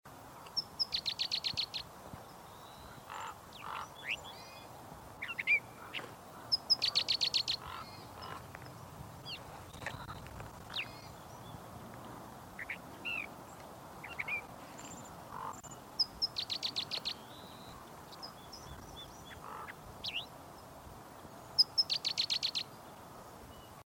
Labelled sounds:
California Towhee (Melozone crissalis)
- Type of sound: song
- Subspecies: crissalis
- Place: Old Mission Dam, San Diego River, San Diego County, United States
- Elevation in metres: 200
- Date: 1997-03-23